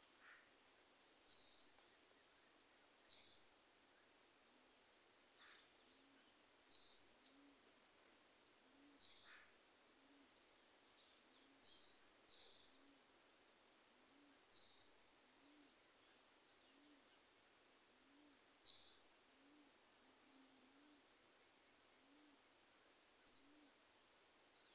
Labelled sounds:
Black-collared Jay (Cyanolyca armillata)